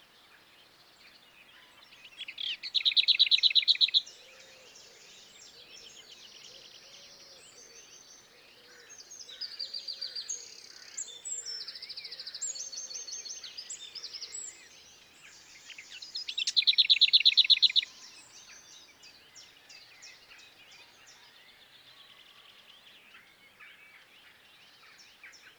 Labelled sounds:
Lesser Whitethroat (Curruca curruca)
- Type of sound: song